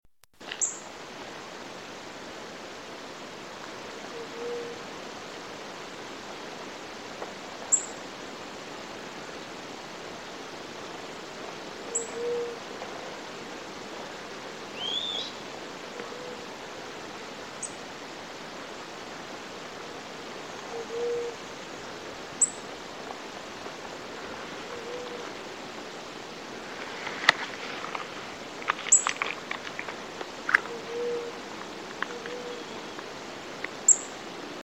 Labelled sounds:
Yellow-olive Flatbill (Tolmomyias sulphurescens)
- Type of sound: call
- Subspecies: aequatorialis
- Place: Reserva Militar Arenillas, El Oro, Ecuador
- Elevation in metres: 50
- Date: 2010-08-04 8:30